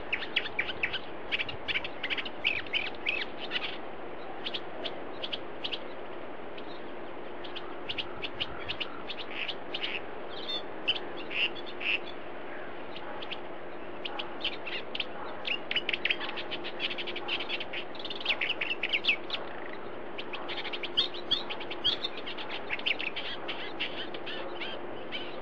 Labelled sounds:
Paddyfield Warbler (Acrocephalus agricola)
- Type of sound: song